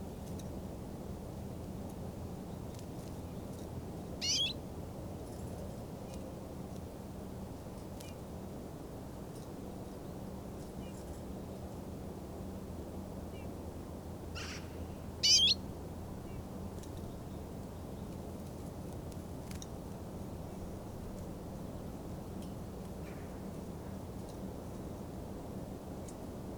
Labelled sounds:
Common Redpoll (Acanthis flammea)
- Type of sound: call